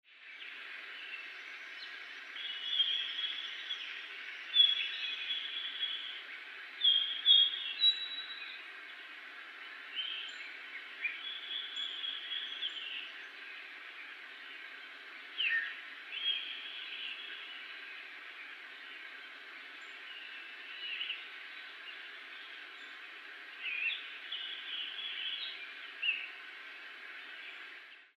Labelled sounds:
Waller's Starling (Onychognathus walleri)
- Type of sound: call
- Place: Mazumbai Forest Reserve, Tanga, Tanzania
- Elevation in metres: 1600
- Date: 2011-11-08 09:20